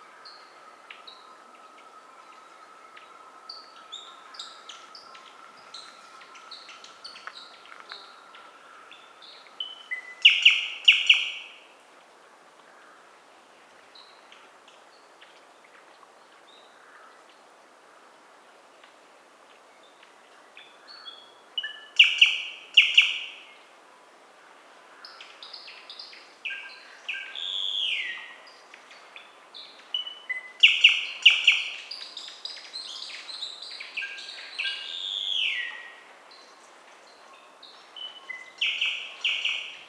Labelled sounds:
Hair-crested Drongo (Dicrurus hottentottus)
- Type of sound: song